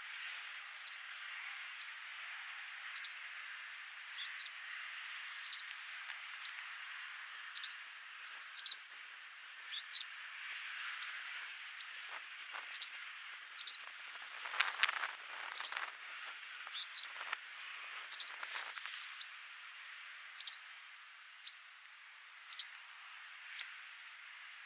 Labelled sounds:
Western Yellow Wagtail (Motacilla flava)
- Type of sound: call